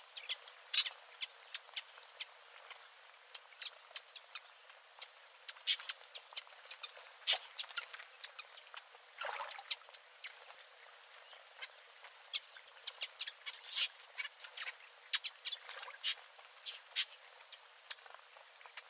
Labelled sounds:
Black-headed Weaver (Ploceus melanocephalus)